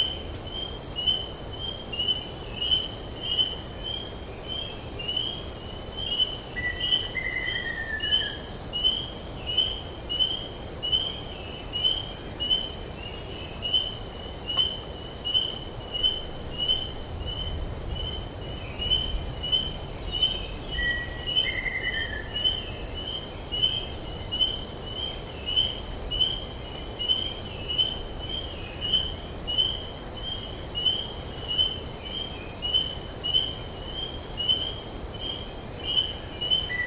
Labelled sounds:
Black-faced Antthrush (Formicarius analis)
- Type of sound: song